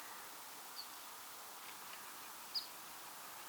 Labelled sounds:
Ortolan Bunting (Emberiza hortulana)
- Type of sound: flight call
- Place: Davron, Yvelines, Île-de-France, France
- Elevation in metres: 110
- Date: 2021-08-29 08:30